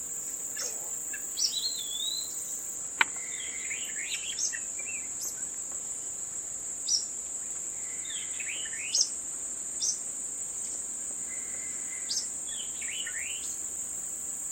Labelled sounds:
Acadian Flycatcher (Empidonax virescens)
- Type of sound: call